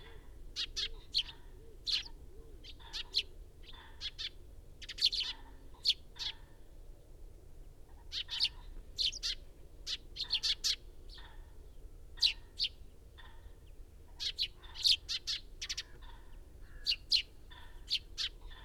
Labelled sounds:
Eurasian Tree Sparrow (Passer montanus)
- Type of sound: call